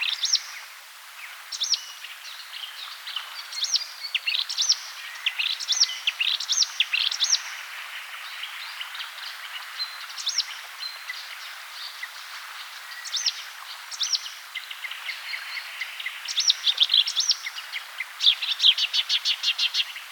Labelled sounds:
Marsh Warbler (Acrocephalus palustris)
- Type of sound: song